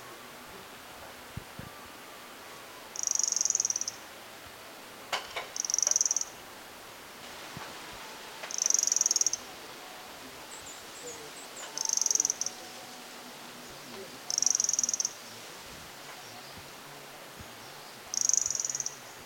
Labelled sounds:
Blue-fronted Redstart (Phoenicurus frontalis)
- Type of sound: call